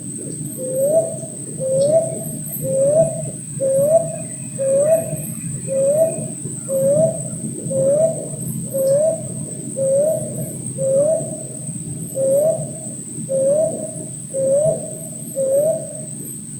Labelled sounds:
Brown Hawk-Owl (Ninox scutulata)
- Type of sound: call
- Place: IIT Madras, Chennai, Tamil Nadu, India
- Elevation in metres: 10
- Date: 2019-04-05 23:53